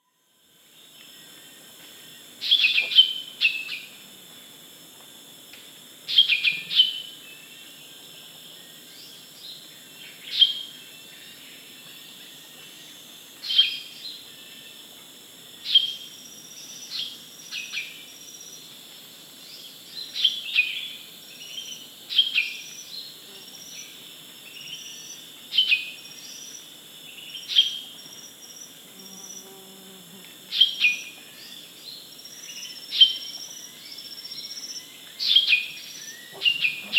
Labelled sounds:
Spotted Fantail (Rhipidura perlata)
- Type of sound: call, song
- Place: Lambir Hills National Park, Sarawak, Malaysia
- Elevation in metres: 170
- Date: 2015-07-25 08:00